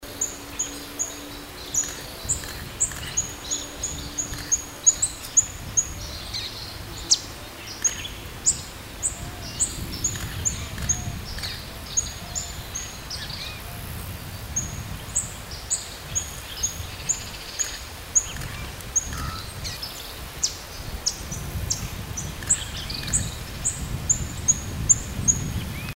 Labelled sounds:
Green-breasted Mango (Anthracothorax prevostii)
- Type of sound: call
- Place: La Ensenada, Costa Rica
- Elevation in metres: 10
- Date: 2014-01-16 08:30
- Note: Female seen here feeding on a flowering tree